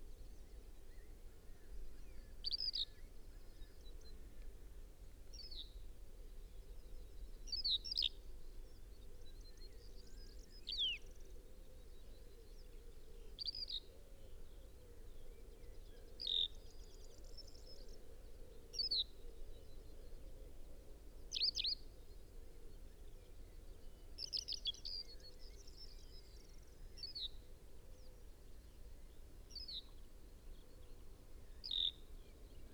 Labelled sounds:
Eurasian Skylark (Alauda arvensis)